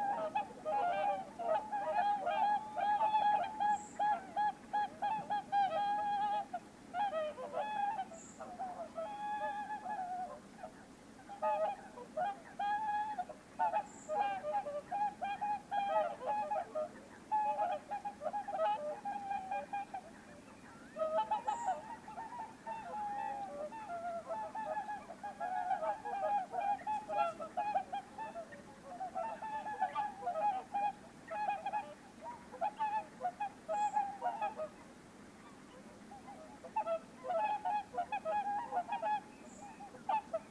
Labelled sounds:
Whooper Swan (Cygnus cygnus)